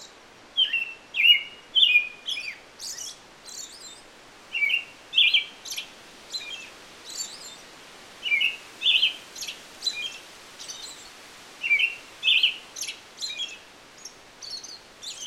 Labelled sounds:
American Robin (Turdus migratorius)
- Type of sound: song